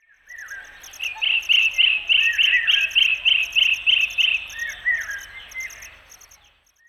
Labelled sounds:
Chestnut-headed Bee-eater (Merops leschenaulti)
- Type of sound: call
- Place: Chitwan (near Ratnanagar), Narayani, Central Region, Nepal
- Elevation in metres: 190
- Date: 2012-03-29 08:30